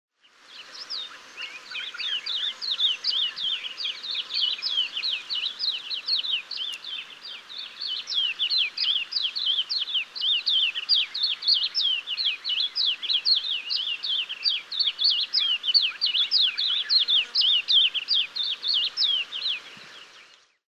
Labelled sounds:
Southern Yellow White-eye (Zosterops anderssoni)
- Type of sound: song
- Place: Mutinondo Wilderness area, Northern Province, Zambia
- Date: 2016-09-14 17:00